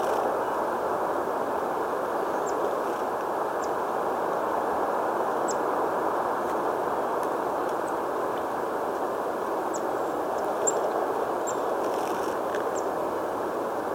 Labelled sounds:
Black-capped Chickadee (Poecile atricapillus)
- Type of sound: call